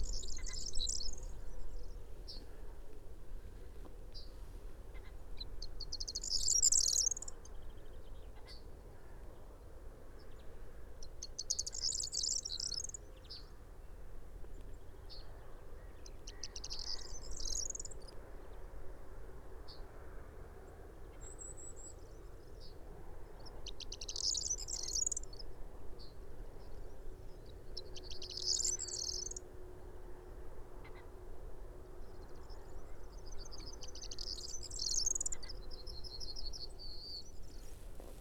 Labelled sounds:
Corn Bunting (Emberiza calandra)